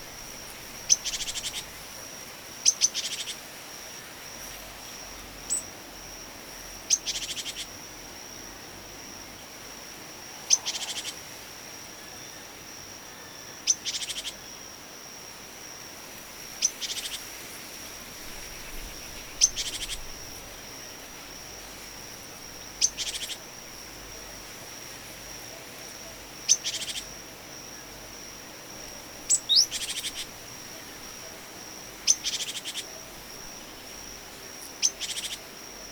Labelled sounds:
Great Tit (Parus major)
- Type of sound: song